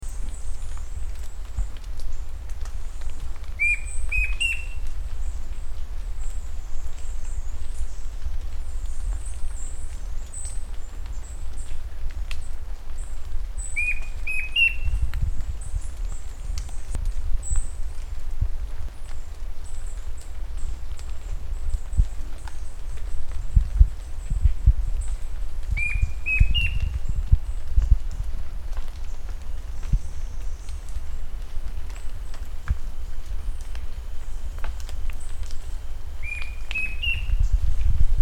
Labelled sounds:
Brown-banded Antpitta (Grallaria milleri)
- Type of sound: song
- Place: R. N. Rio Blanco, Caldas, Colombia
- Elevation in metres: 2800
- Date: 2008-02-11 16:00